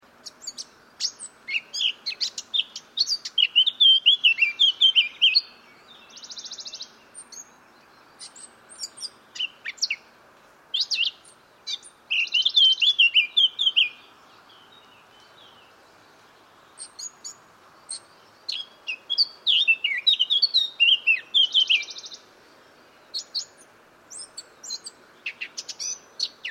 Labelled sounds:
Eurasian Blackcap (Sylvia atricapilla)
- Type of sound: song
- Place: L'Anoia (near El Bruc), Barcelona, Catalunya, Spain
- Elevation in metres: 420
- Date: 2016-06-26 08:19